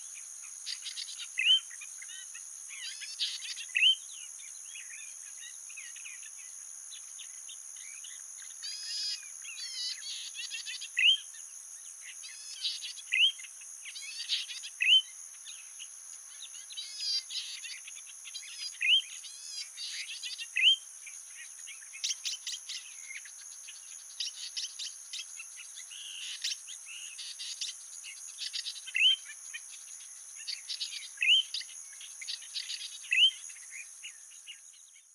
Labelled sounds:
Golden-headed Cisticola (Cisticola exilis)
- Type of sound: song